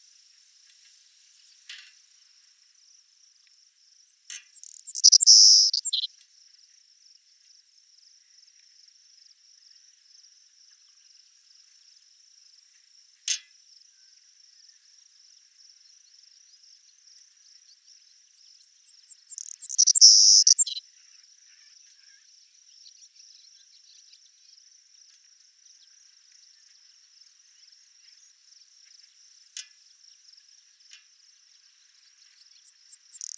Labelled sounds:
Savannah Sparrow (Passerculus sandwichensis)
- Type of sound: song